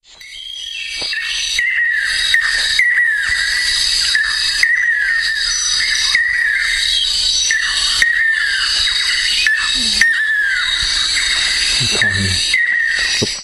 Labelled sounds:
Malaysian Eared Nightjar (Lyncornis temminckii)
- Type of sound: song
- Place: Johor, Panti Forest Reserve, Malaysia
- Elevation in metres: 30
- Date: 2012-08-19 06:30